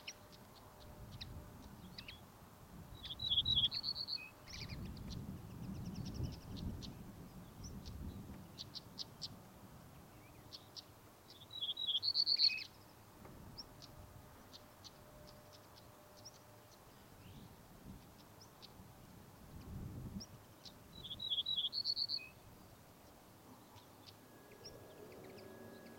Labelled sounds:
Ortolan Bunting (Emberiza hortulana)
- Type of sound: song